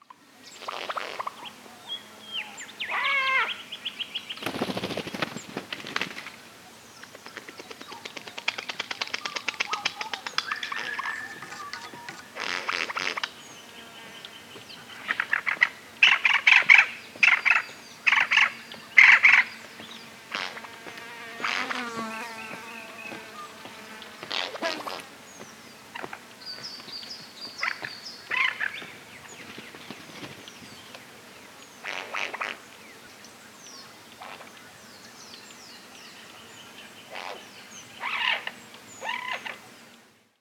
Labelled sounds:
Spotted Bowerbird (Chlamydera maculata)
- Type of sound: call, song
- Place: Bowra Station, near Cunnamulla, Queensland, Australia
- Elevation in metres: 200
- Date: 2015-10-15 08:30
- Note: Two birds near bower with various call types including mimicry